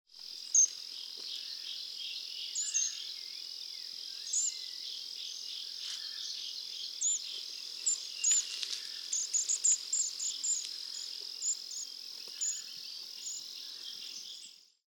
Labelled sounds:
Yellow-bellied Waxbill (Coccopygia quartinia)